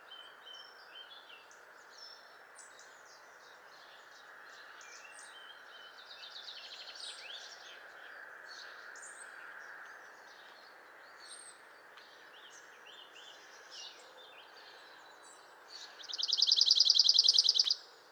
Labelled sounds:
Cirl Bunting (Emberiza cirlus)